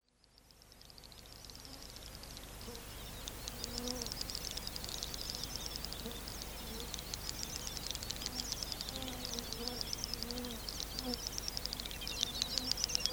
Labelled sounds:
Great Snipe (Gallinago media)
- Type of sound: song
- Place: Åre County. Precise location is protected., Sweden
- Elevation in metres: 420
- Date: 2013-06-25 00:07
- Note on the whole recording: Recording from a large playing ground (lek) with more than 10 birds playing, several often at the same time facing towards each other. Biotope is mountain moore with low vegetation, precise location in Åre county is protected